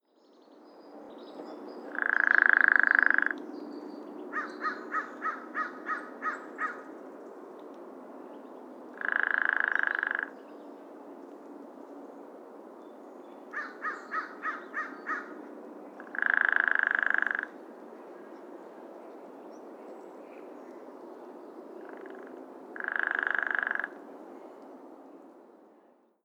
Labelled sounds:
Hairy Woodpecker (Leuconotopicus villosus)
- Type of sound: drumming
- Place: Cambria, San Luis Obispo County, California, United States
- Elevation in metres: 70
- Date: 2020-10-04 13:37